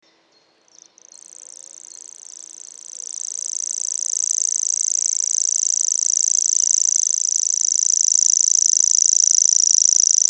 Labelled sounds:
Common Grasshopper Warbler (Locustella naevia)
- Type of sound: song
- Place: Zwinbosjes, Knokke-Heist, West-Vlaanderen, Belgium
- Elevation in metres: 0
- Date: 2019-05-09